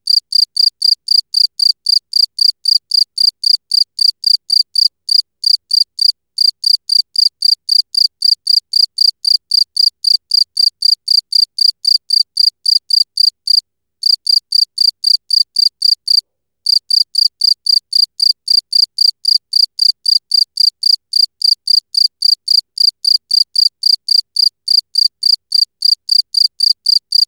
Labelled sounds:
Field Cricket (Gryllus campestris)
- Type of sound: calling song